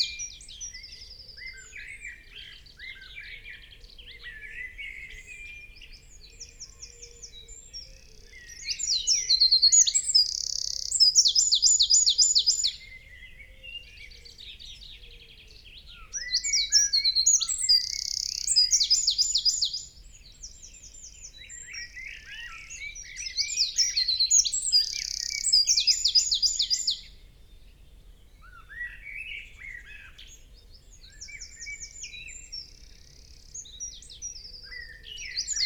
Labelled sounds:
Eurasian Wren (Troglodytes troglodytes)
- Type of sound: song